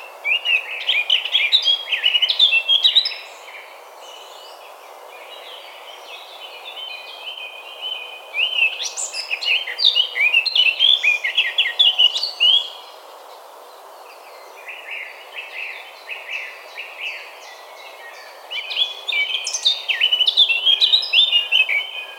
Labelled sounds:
Eurasian Blackcap (Sylvia atricapilla)
- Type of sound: song